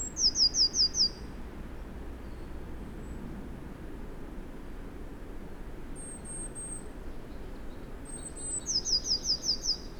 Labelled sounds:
Great Tit (Parus major)
- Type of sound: song